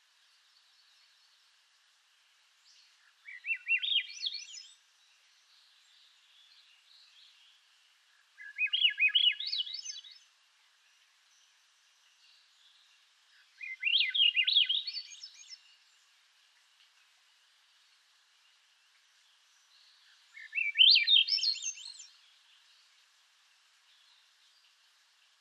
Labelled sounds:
Swainson's Thrush (Catharus ustulatus)
- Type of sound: song